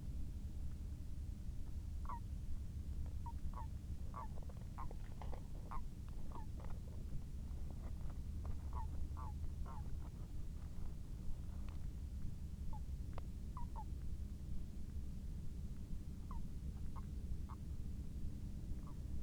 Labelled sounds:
Common Toad (Bufo bufo)
- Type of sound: advertisement call